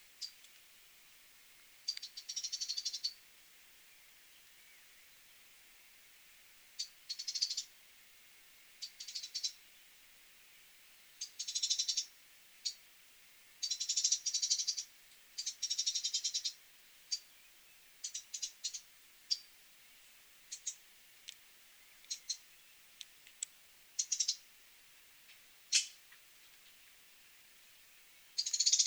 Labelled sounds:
Cetti's Warbler (Cettia cetti)
- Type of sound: alarm call